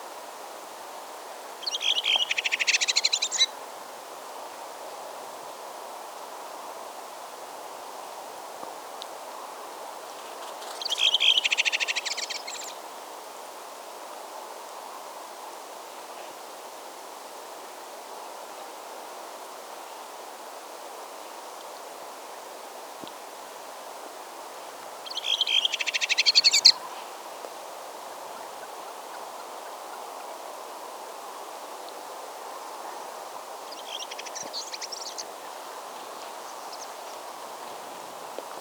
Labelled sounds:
Redwing (Turdus iliacus)
- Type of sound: alarm call, call, flight call, song
- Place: Arnarstapi, Iceland
- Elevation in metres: 30
- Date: 2018-08-14 08:00